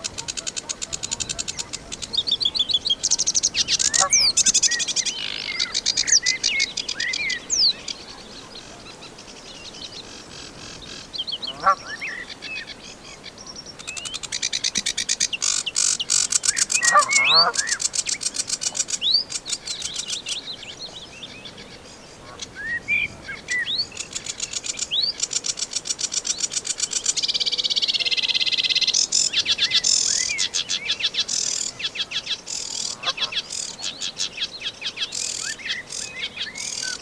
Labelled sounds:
Sedge Warbler (Acrocephalus schoenobaenus)
- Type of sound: song